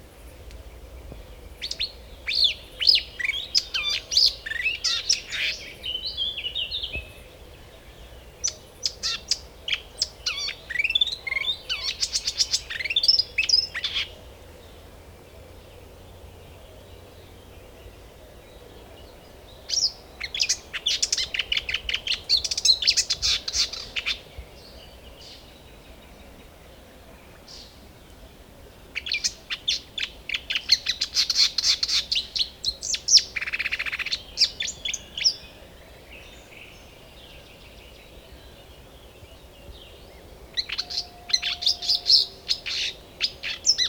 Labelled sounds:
Marsh Warbler (Acrocephalus palustris)
- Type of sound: song
- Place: Porto Mantovano, Provincia di Mantova, Lombardia, Italy
- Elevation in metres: 20
- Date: 2020-06-12 06:30